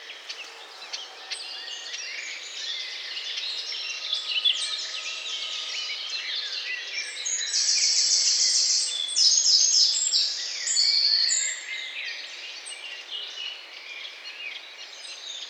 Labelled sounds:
Garden Warbler (Sylvia borin)